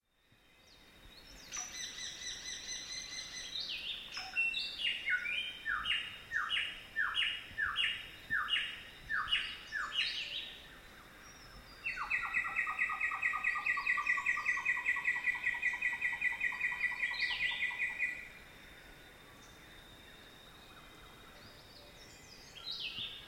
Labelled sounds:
Bare-throated Whistler (Pachycephala nudigula)
- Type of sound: song
- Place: Danau Rana Mese, Flores, Indonesia
- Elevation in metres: 1200
- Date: 2017-07-15 06:00
- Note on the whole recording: Singing from roadside above lake. Not seen